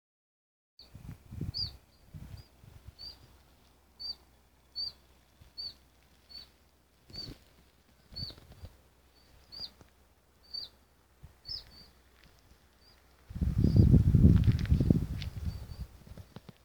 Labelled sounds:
Common Chiffchaff (Phylloscopus collybita)
- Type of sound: call
- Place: Mandria, Paphos, Cyprus
- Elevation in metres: 5
- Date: 2014-12-17 12:30
- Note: Recorded on a Samsung Galaxy smartphone. The incessant call of at least one Common Chiffchaff can be heard in a row of casuarina evergreen trees about 300m from the coast. Most calls are of a single 'peep', being the mostly commonly heard call in winter in Cyprus and might be either of the form brevirostris or the race abietinus. The race abietinus was believed to be the most common race in winter while brevirostris was unknown - this is now under review/discussion